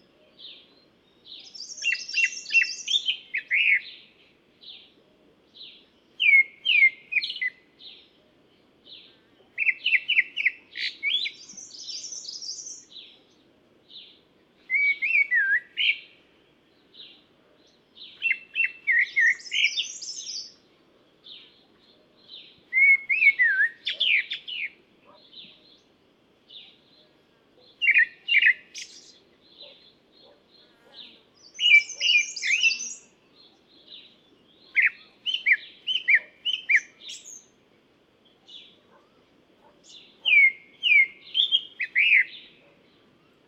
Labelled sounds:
Black-breasted Thrush (Turdus dissimilis)
- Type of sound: song